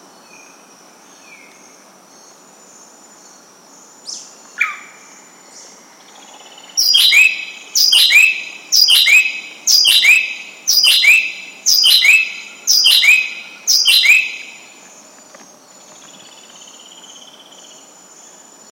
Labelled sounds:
Riverside Wren (Cantorchilus semibadius)